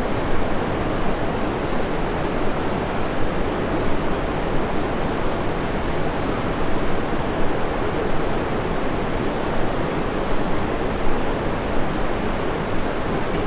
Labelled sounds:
Black-and-chestnut Eagle (Spizaetus isidori)
- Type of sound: call?